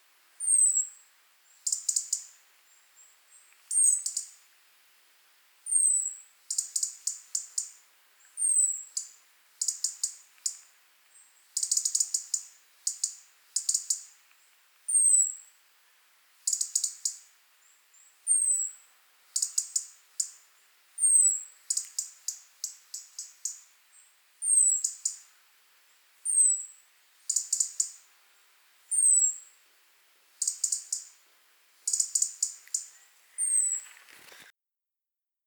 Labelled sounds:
European Robin (Erithacus rubecula)